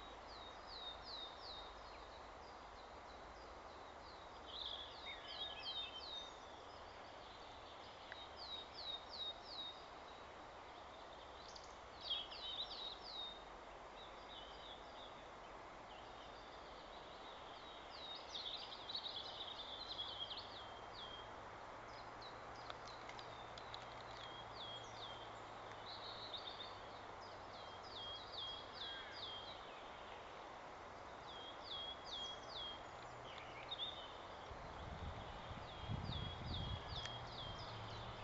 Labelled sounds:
Willow Tit (Poecile montanus)